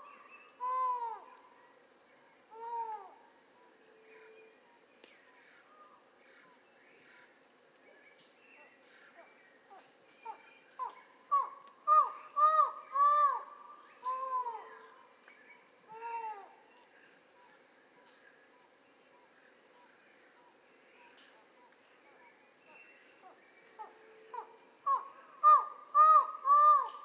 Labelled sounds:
Collared Forest Falcon (Micrastur semitorquatus)
- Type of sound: call